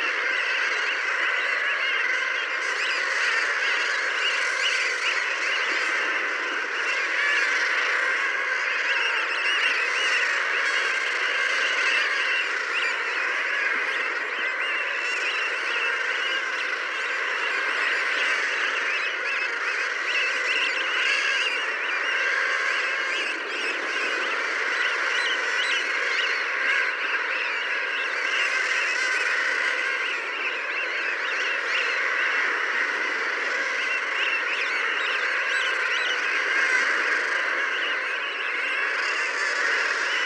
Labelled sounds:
Common Murre (Uria aalge)
- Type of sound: call